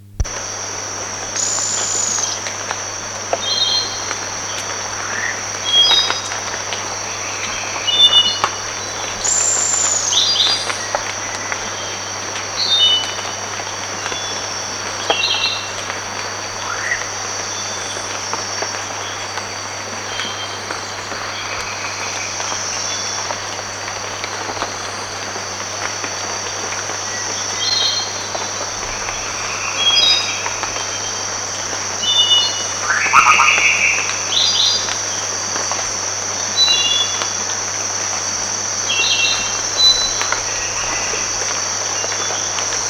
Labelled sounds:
Spotted Barbtail (Premnoplex brunnescens)
- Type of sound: call
- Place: Mindo Lindo, Pichincha, Ecuador
- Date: 2002-10-18 18:00
- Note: Perch height 1 m. Distance to mike: 6 m. series of high-pitched calls given by single individual. Habitat: Montane forest (>1000 m asl). Ref: EC06B446